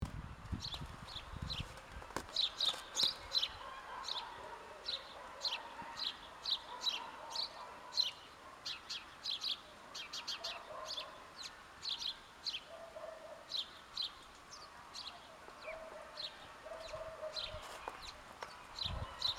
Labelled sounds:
House Sparrow (Passer domesticus)
- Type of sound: song
- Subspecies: domesticus
- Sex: male
- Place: Toky, Pidvolochys'kyi district, Ternopil's'ka oblast, Ukraine
- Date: 2017-02-17 13:25